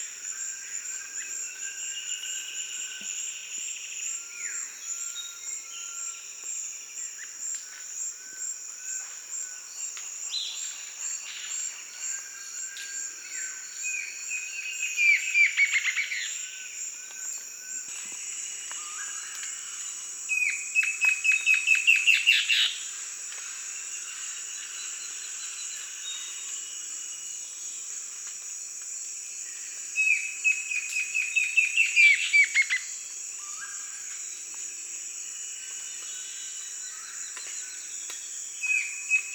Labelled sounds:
Spix's Warbling Antbird (Hypocnemis striata)
- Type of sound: song